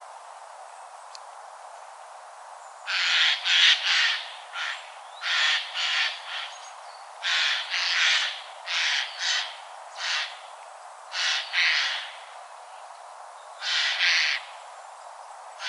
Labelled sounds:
Eurasian Jay (Garrulus glandarius)
- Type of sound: Rätschen, call
- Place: Augsburg, Lech km 47, 0--km 50, 4, Germany
- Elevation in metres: 500
- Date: 2014-01-16 09:30
- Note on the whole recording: in mixed forest, at riverside "Lech"